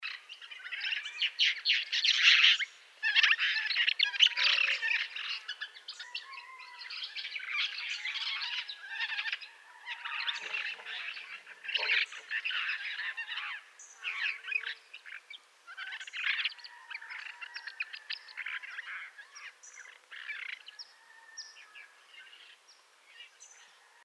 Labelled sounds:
White-fronted Amazon (Amazona albifrons)
- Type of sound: call
- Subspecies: saltuensis
- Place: Las Cabras, Álamos, Sonora, Mexico
- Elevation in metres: 300
- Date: 2014-12-18 08:02
- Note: about 10 birds in flight